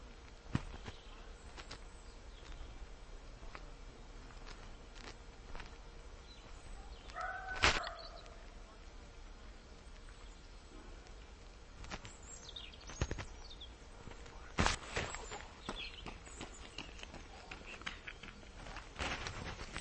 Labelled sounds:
European Robin (Erithacus rubecula)
- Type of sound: song
- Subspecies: rubecula
- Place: Kraków, Kraków, Małopolskie, Poland
- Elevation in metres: 220
- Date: 2022-03-12 9:40